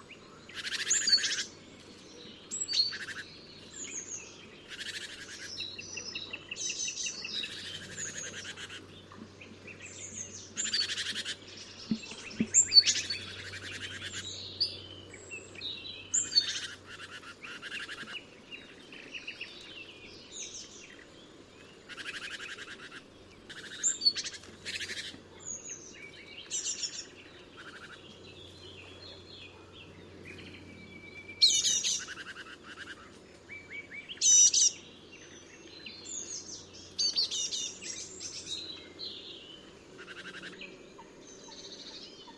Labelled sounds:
Great Tit (Parus major)
- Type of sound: call